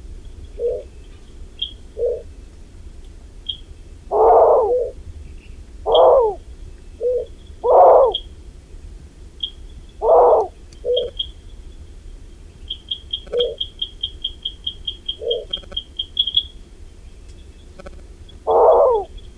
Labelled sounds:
Rufous-banded Owl (Strix albitarsis)
- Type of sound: call